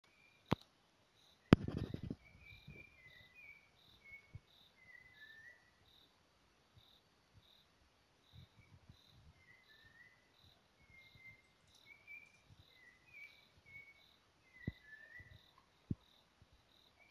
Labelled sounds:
Yellow-backed Oriole (Icterus chrysater)
- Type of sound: song
- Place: Salento, Quindío, Colombia
- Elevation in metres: 1800
- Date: 2018-10-01 08:30